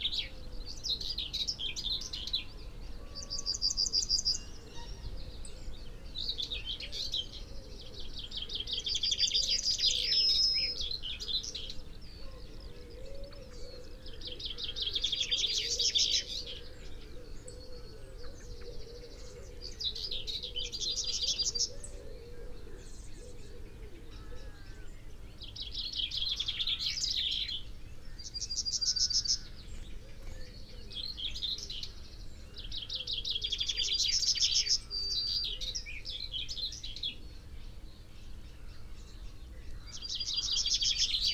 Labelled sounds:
Common Whitethroat (Curruca communis)
- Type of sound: song